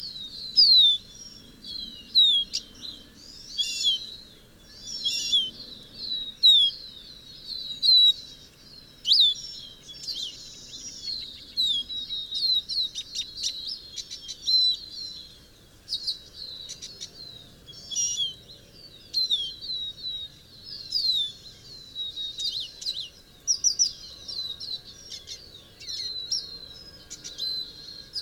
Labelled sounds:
Lesser Goldfinch (Spinus psaltria)
- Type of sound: call, song
- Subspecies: psaltria
- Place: Nabor Carillo, Estado de México, Mexico
- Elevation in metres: 2200
- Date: 2018-07-24 07:00